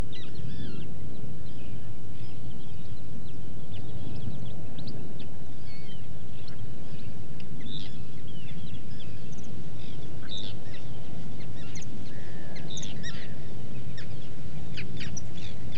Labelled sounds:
Arctic Tern (Sterna paradisaea)
- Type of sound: flight call
- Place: Carne, Wexford, County Wexford, Ireland
- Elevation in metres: 0
- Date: 2022-07-17 07:30